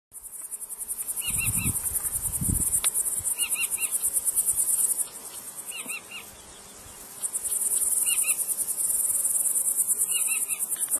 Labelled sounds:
Eurasian Golden Oriole (Oriolus oriolus)
- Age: juvenile
- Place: Mălâncrav, Comuna Laslea, Județul Sibiu, Romania
- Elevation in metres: 480
- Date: 2019-07-21 09:30